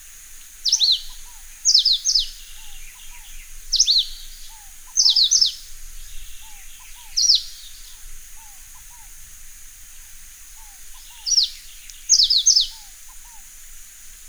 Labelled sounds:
Coal-crested Finch (Charitospiza eucosma)
- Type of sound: canto